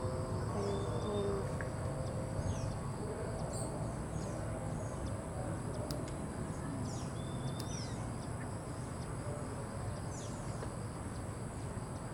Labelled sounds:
Trinidad Euphonia (Euphonia trinitatis)
- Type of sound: call, doublet whistle call
- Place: Cereté, Córdoba, Colombia
- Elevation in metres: 10
- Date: 2016-12-03 17:00